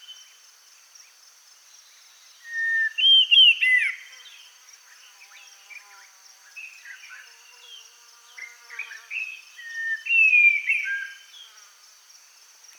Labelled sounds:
Miombo Rock Thrush (Monticola angolensis)
- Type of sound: song